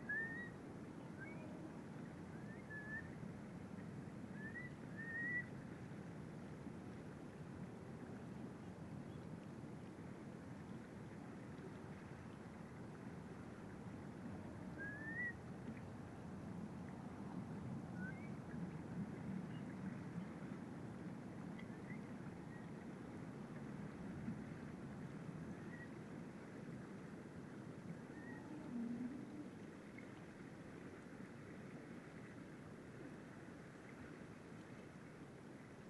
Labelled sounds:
Eurasian Curlew (Numenius arquata)
- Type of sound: nocturnal flight call